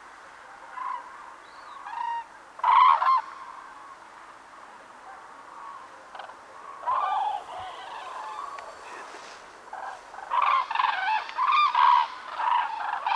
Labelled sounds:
Black-necked Crane (Grus nigricollis)